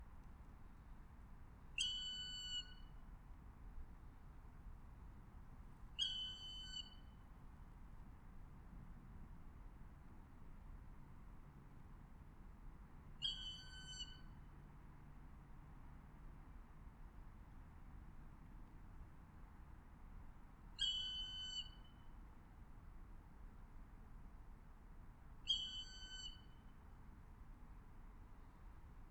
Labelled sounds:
Black Woodpecker (Dryocopus martius)
- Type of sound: call
- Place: Dahme-Spreewald (near Königs Wusterhausen), Brandenburg, Germany
- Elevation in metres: 50
- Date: 2023-08-27 09:00